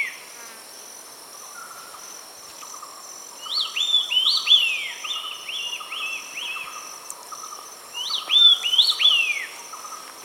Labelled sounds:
Vietnamese Cutia (Cutia legalleni)
- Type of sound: song